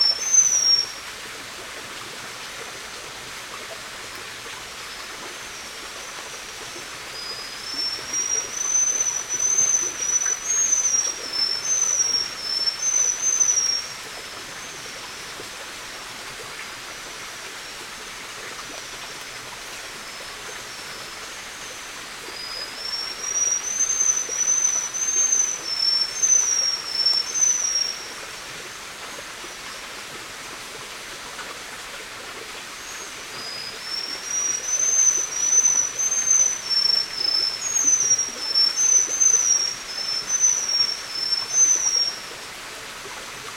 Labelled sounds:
Rufous-browed Flycatcher (Anthipes solitaris)
- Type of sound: song